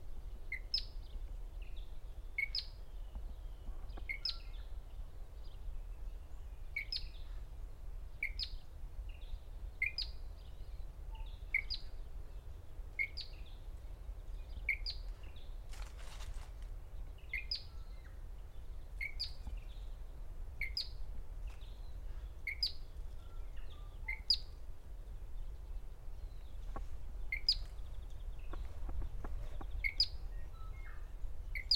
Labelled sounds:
New Zealand Fernbird (Poodytes punctatus)
- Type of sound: song
- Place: Okarito, Westland District, West Coast, New Zealand
- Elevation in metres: 0
- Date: 2018-01-28 07:00